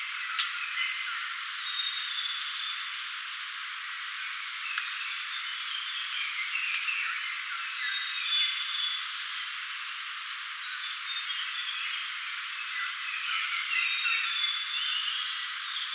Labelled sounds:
Swynnerton's Robin (Swynnertonia swynnertoni)